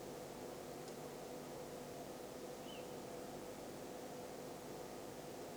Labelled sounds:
Little Ringed Plover (Charadrius dubius)
- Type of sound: call, flight call, nocturnal flight call
- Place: Wijk bij Duurstede, Utrecht, Netherlands
- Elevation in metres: 4
- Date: 2020-05-18 2:44